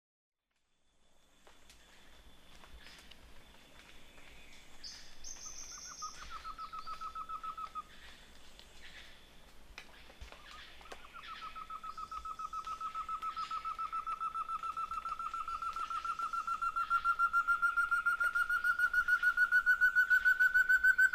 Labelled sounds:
Cryptic Antthrush (Chamaeza meruloides)
- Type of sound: song
- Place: São José dos Campos, São Paulo, Brazil
- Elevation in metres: 700
- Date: 2013-07-08 10:00